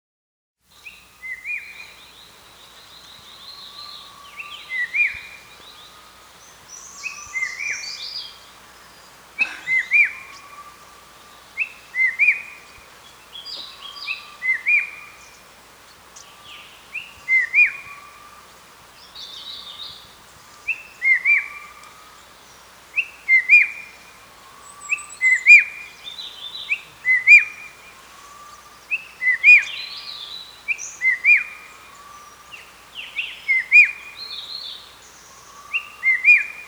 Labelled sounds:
Black-headed Shrike-babbler (Pteruthius rufiventer)
- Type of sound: song
- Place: Saisema monastery, lower Apsuwa valley, Sankhuwasabha (near Yaphu), Koshi, Eastern Development Region, Nepal
- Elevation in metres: 2400
- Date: 1990-04-07 07:15